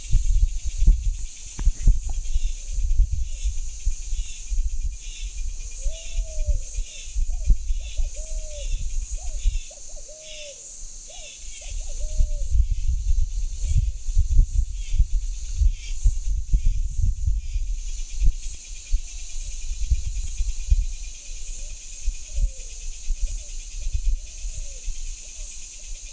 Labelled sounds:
Red-billed Pigeon (Patagioenas flavirostris)
- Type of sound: song
- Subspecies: flavirostris
- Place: Pocosol Station, Children´s Eternal Rainforest, Costa Rica
- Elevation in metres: 700
- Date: 2022-04-21 13:30